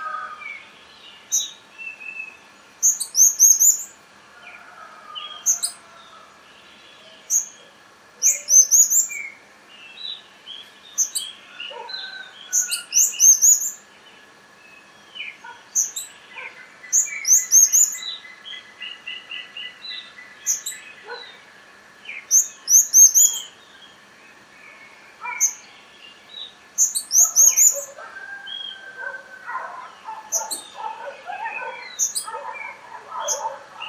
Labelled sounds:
Crowned Slaty Flycatcher (Griseotyrannus aurantioatrocristatus)
- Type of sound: song